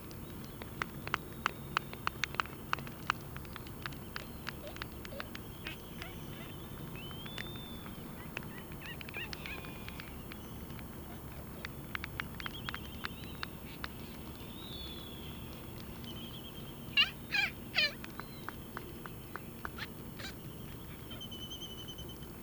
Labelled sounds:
Laysan Albatross (Phoebastria immutabilis)
- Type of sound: call